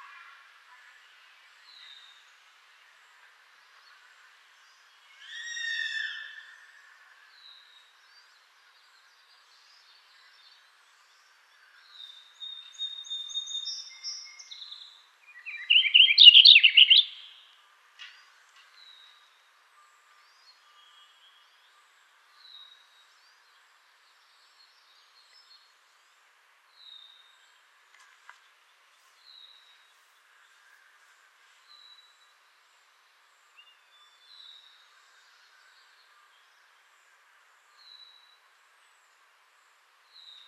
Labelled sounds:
Purple Finch (Haemorhous purpureus)
- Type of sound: song